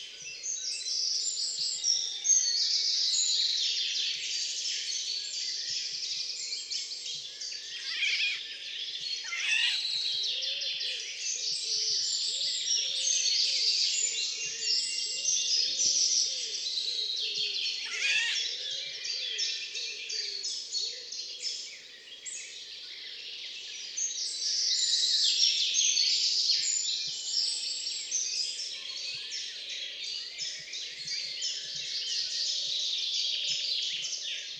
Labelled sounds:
Eurasian Golden Oriole (Oriolus oriolus)